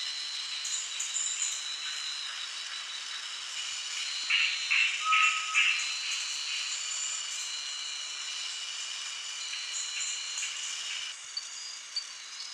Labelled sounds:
Solitary Tinamou (Tinamus solitarius)
- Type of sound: song